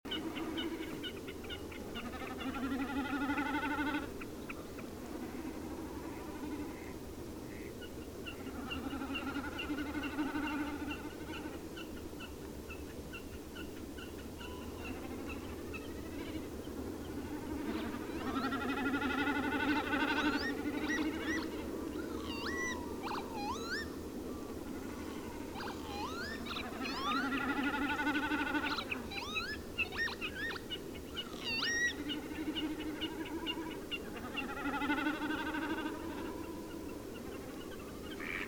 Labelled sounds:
Common Snipe (Gallinago gallinago)
- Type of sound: song
- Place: Timaden. Årebolet, Tibro, Västergötland, Sweden
- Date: 2010-04-20 21:38